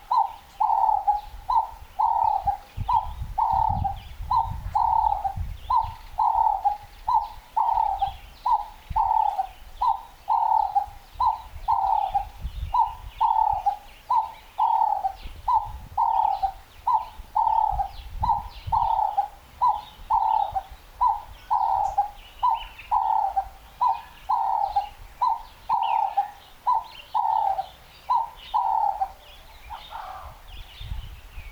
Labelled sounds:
Ring-necked Dove (Streptopelia capicola)
- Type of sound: song